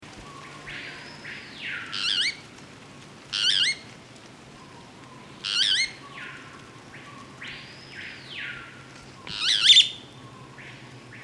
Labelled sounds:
Boat-billed Flycatcher (Megarynchus pitangua)
- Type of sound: call
- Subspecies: pitangua
- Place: Parauapebas, Pará, Brazil
- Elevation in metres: 700
- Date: 2019-04-25 07:00